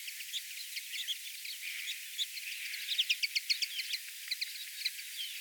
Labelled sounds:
Common Linnet (Linaria cannabina)
- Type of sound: flight call
- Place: Arrondissement de Fougères-Vitré (near Champeaux), Ille-et-Vilaine, Brittany, France
- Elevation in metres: 60
- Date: 2023-02-18 15:00